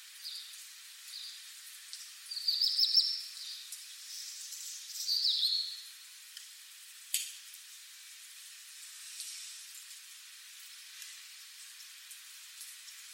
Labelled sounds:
Black Redstart (Phoenicurus ochruros)
- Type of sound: song
- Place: Estuário do Âncora, Caminha, Viana do Castelo, Portugal
- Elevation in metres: 0
- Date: 2022-07-03 09:20